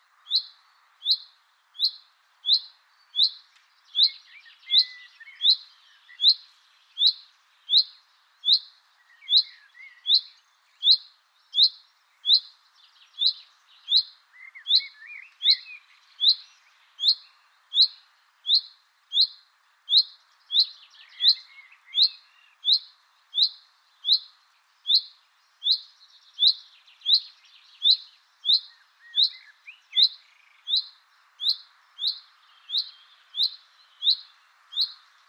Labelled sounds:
Common Chaffinch (Fringilla coelebs)
- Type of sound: call
- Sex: male
- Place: Plélan-le-Grand, Ille-et-Vilaine, Bretagne, France
- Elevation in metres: 140
- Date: 2021-05-01 13:23
- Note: TascamDR05X - Dodotronic parabole